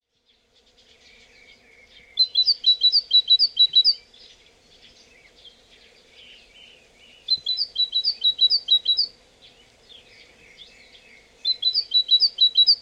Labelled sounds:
Great Tit (Parus major)
- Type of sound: song
- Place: Muraviovka Park, Russian Federation
- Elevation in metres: 120
- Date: 2016-05-17 08:07